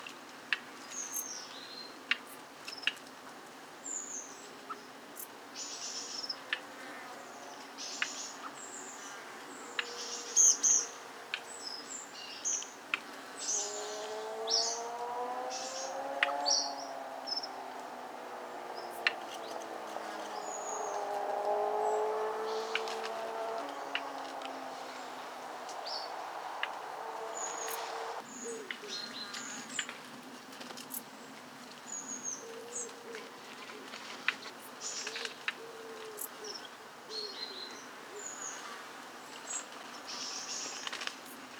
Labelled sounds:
Common Nightingale (Luscinia megarhynchos)
- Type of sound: call
- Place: Héliport CROSS Gris Nez (near Audinghen), Pas-de-Calais, Hauts-de-France, France
- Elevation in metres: 50
- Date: 2023-09-08 09:00